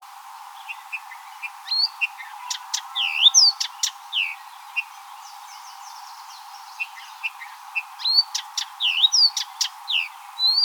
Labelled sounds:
Blyth's Reed Warbler (Acrocephalus dumetorum)
- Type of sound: song
- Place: Cheboksary, gorod Cheboksary, Республика Чувашская - Чувашия, Russian Federation
- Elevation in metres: 190
- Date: 2016-05-14 10:00